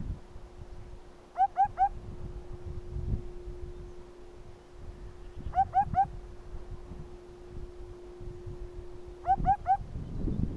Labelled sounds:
Eurasian Hoopoe (Upupa epops)
- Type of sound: call